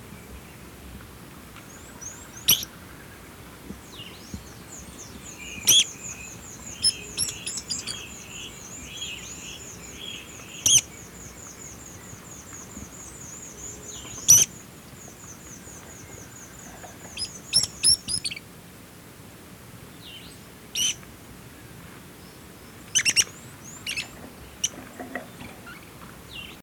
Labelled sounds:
Line-cheeked Spinetail (Cranioleuca antisiensis)
- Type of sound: call